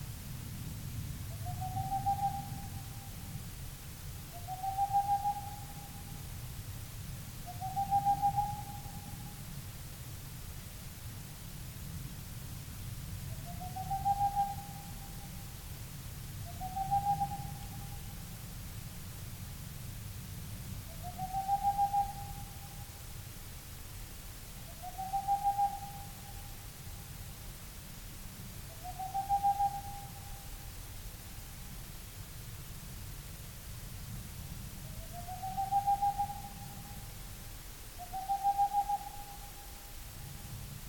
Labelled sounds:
Boreal Owl (Aegolius funereus)
- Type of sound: song